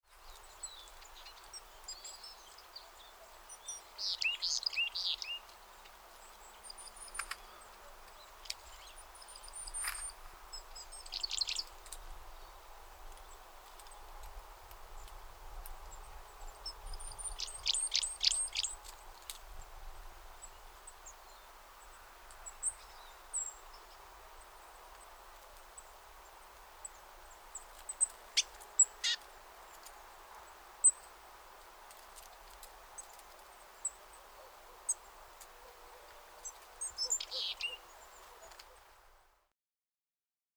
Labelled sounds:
Willow Tit (Poecile montanus)
- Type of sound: call, subsong?
- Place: Gmina Lipowiec Kościelny, mławski, mazowieckie, Poland
- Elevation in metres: 170
- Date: 2017-01-30 12:00